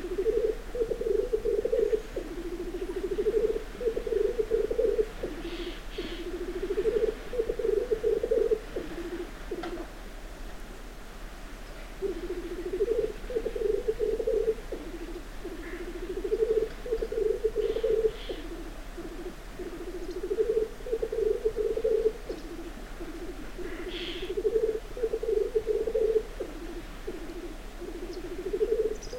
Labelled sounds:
Black Grouse (Lyrurus tetrix)